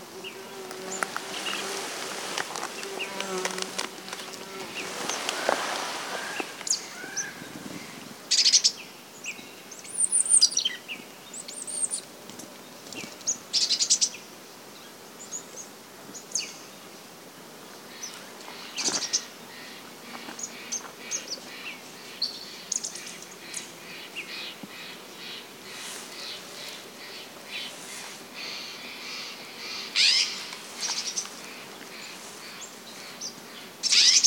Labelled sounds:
Mountain Chickadee (Poecile gambeli)